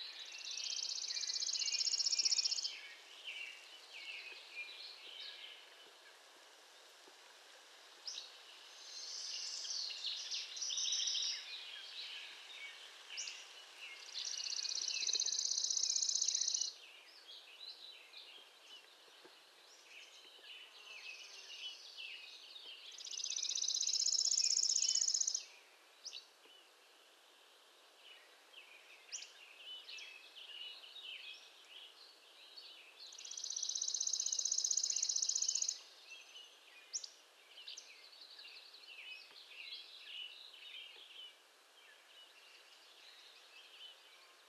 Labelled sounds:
Chipping Sparrow (Spizella passerina)
- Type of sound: song